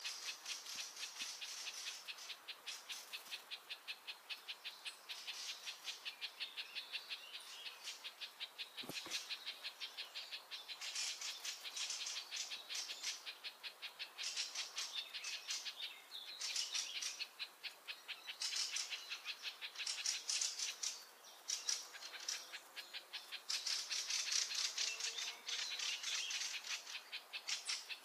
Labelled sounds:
Fieldfare (Turdus pilaris)
- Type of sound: alarm call
- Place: Herzogtum Lauenburg (near Besenthal), Schleswig-Holstein, Germany
- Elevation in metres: 30
- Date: 2015-07-11 18:02
- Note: alarmcalls of a pair of turdus pillars probably because of breeding place and young ones, at same time one garden warbler als with alarm call used noise filter habitat: small treegroup in meadow area, close to fen (lowland moore)